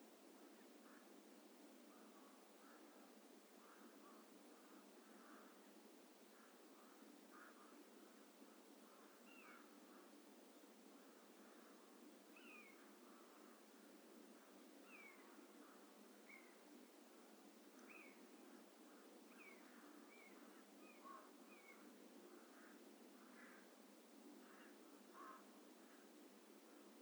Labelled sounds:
Eurasian Jay (Garrulus glandarius)
- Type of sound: call